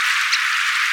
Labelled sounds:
Sanderling (Calidris alba)
- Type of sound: call
- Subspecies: alba
- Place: Kerry, County Kerry, Ireland
- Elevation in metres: 0
- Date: 2016-08-27 15:30